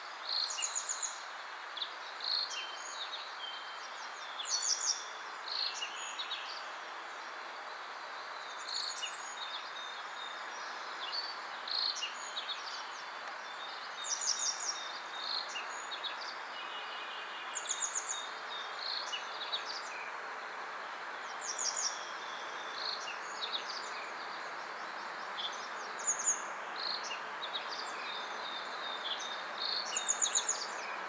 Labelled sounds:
Grey Wagtail (Motacilla cinerea)
- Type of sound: song
- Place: Baikal Ringing Station, Tankhoy, Irkutsk, Russian Federation
- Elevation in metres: 440
- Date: 2018-05-28